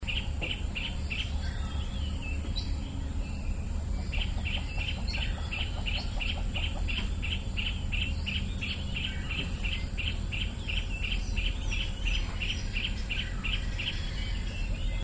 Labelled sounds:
Yellow-breasted Apalis (Apalis flavida)
- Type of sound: call
- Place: Hoedspruit, South Africa
- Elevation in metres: 523
- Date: 2009-02-02 08:15